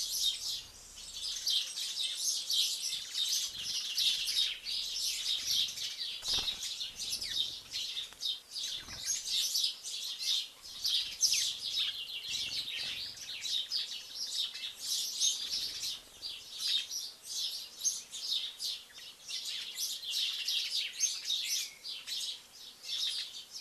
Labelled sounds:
House Sparrow (Passer domesticus)